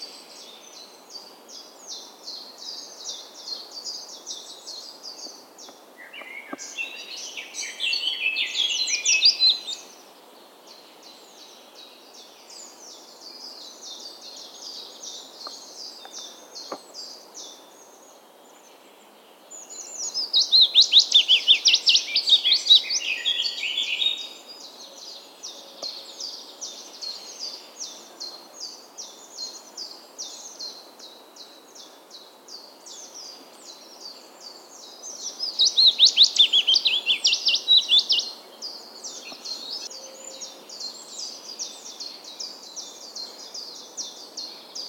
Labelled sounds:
Willow Warbler (Phylloscopus trochilus)
- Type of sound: song